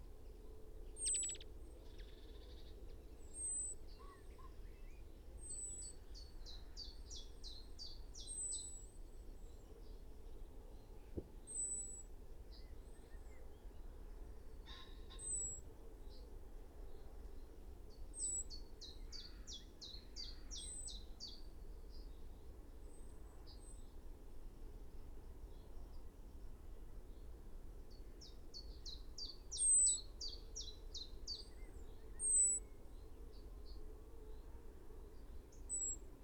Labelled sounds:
Song Thrush (Turdus philomelos)
- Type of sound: call